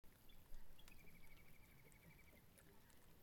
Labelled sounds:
Little Grebe (Tachybaptus ruficollis)
- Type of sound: call
- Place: Gmina Milicz (near Niesułowice), milicki, Województwo dolnośląskie, Poland
- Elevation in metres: 110
- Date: 2016-04-09 05:00